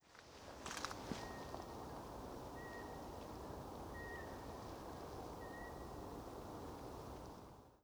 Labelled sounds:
Eurasian Pygmy Owl (Glaucidium passerinum)
- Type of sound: female hooting, Konfliktgesang, cackle hooting
- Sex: female
- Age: adult
- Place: Dresden, Sachsen, Germany
- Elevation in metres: 260
- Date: 2023-02-09 17:40
- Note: higher in frequency than male hooting, unstable frequency & rhythm